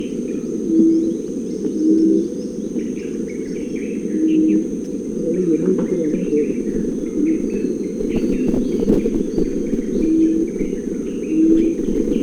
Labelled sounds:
Green-billed Coucal (Centropus chlororhynchos)
- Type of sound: call
- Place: Sinharaja, Sri Lanka
- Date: 2022-03-05 08:07
- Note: Same individual as my other recording 1 minute apart. Sad that I can't do much to salvage this recording taken in the village. Low pitched "wooo, wooo" humming by the bird, each time uttered while moving its head downwards in a steady motion. I was only about 10 metres from the bird, but it was still quite soft to my ears. Isolated to ~200hz to ~500hz using Equaliser, then reduced noise